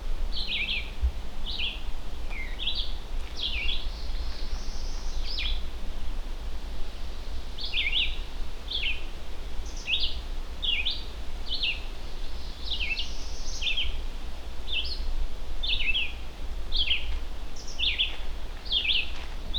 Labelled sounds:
Red-eyed Vireo (Vireo olivaceus)
- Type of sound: song